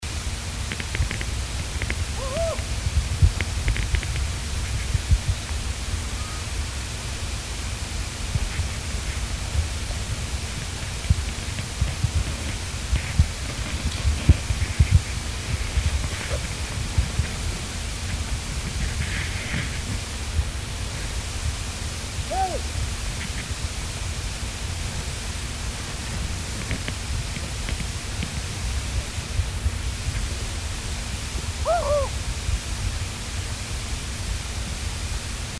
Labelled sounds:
Rufous-banded Owl (Strix albitarsis)
- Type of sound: call
- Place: Zamora-Chinchipe: Cerro Plateado camp 2, Ecuador
- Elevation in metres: 2100
- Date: 2012-08-21 19:00